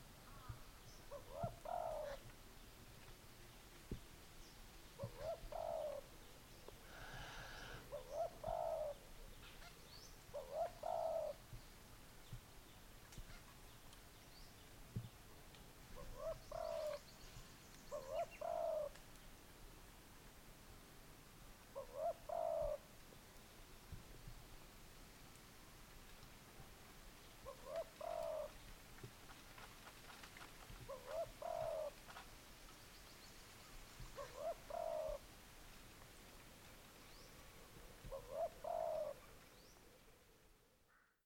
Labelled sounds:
Spotted Dove (Spilopelia chinensis)
- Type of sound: song